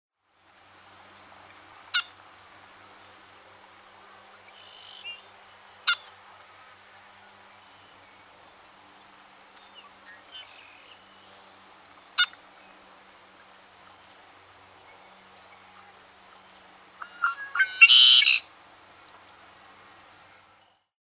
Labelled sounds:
Red-winged Blackbird (Agelaius phoeniceus)
- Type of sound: call, song
- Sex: male
- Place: Black Point Wildlife Drive, Merritt Island NWR, Florida, United States
- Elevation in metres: 0
- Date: 2014-06-19 10:23
- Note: male on small magrove in marsh